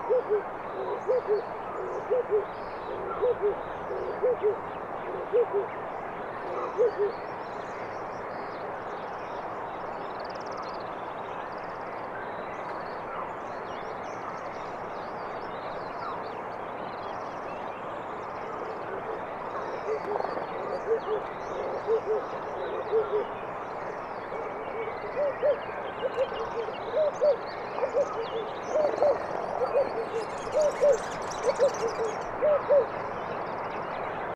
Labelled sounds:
Red-eyed Dove (Streptopelia semitorquata)
- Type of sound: song